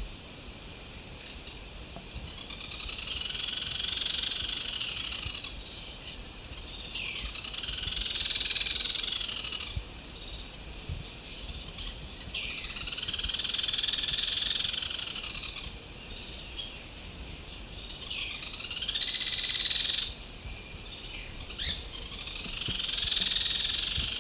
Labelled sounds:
Buff-browed Foliage-gleaner (Syndactyla rufosuperciliata)